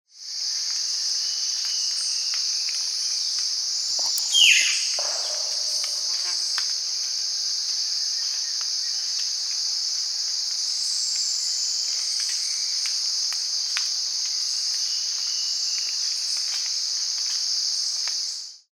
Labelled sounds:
Ocellated Woodcreeper (Xiphorhynchus ocellatus)
- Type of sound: call
- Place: Rio Yuracyacu E of Santa Cruz, Loreto, Peru
- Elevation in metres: 170
- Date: 2016-06-15 08:00
- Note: Short call in response to playback from a bird (same as in XC327800) perched about 5-7m up, part of a mixed-species flock in understory of poor-soil terra firme forest. The population here is of an unknown taxon, probably undescribed, and possibly the "beauperthuysi" form of Sousa-Neves et al. (2014) from Jeberos. Either way, I am identifying it as "ocellatus" for lack of a better option